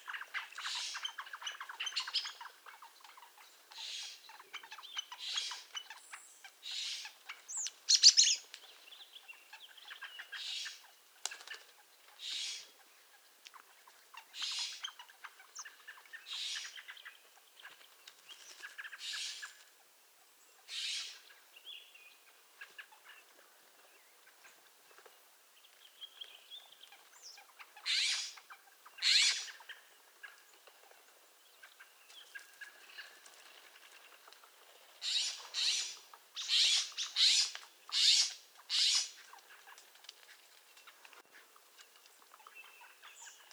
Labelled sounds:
Woodhouse's Scrub Jay (Aphelocoma woodhouseii)
- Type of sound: call